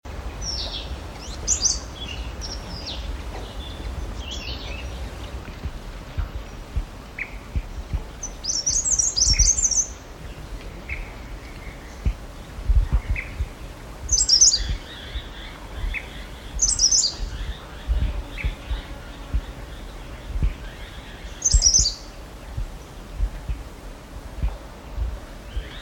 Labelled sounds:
Grey-hooded Warbler (Phylloscopus xanthoschistos)
- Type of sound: song
- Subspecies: jerdoni
- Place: Deothang, Samdrup Jongkhar, Bhutan
- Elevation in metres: 700
- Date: 1995-01-23 09:30